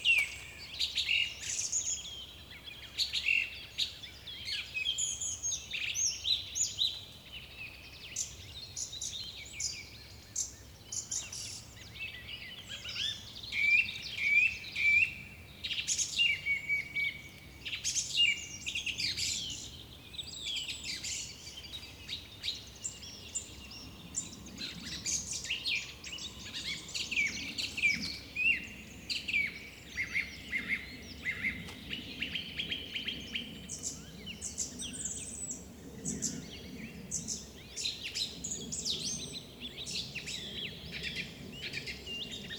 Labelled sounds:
Song Thrush (Turdus philomelos)
- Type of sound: song